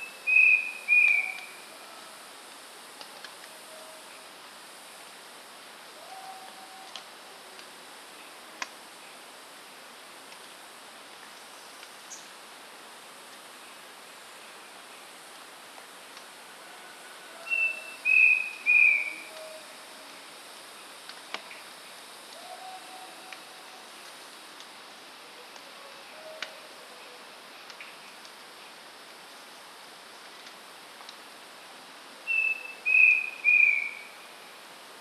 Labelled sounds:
Brush Cuckoo (Cacomantis variolosus)
- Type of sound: song